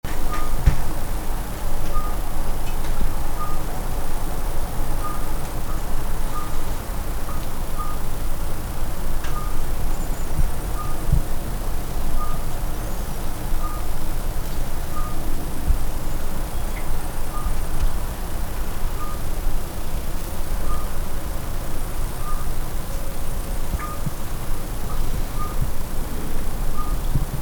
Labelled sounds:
Eurasian Scops Owl (Otus scops)
- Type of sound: call
- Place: Savigny-lès-Beaune, Côte-d'Or, Bourgogne Franche-Comté, France
- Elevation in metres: 260
- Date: 2017-06-27 00:00
- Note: This owl has been calling at night in our small wine village for a few weeks now